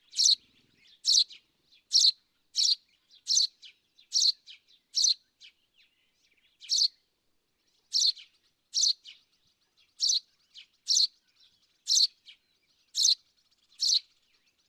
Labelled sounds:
Eurasian Tree Sparrow (Passer montanus)
- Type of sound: call